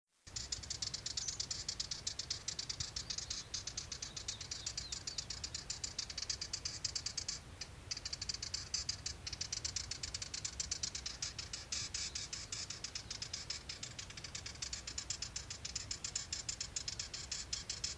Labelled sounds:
Sardinian Warbler (Curruca melanocephala)
- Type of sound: alarm call
- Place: Cidadelhe, Pinhel, Guarda, Portugal
- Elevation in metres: 460
- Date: 2018-09-09 09:30